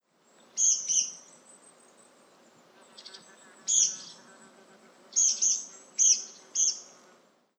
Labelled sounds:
Tree Pipit (Anthus trivialis)
- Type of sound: call
- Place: Stor-Bränntjärnmyran, Vindeln Municipality, Västerbottens län, Sweden
- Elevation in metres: 220
- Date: 2021-08-16 09:00